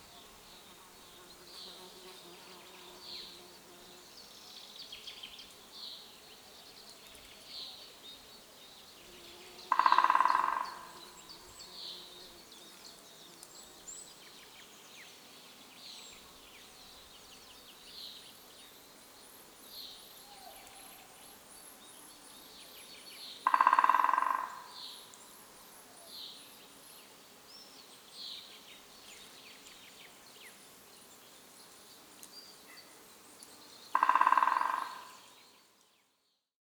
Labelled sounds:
Great Spotted Woodpecker (Dendrocopos major)
- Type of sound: drumming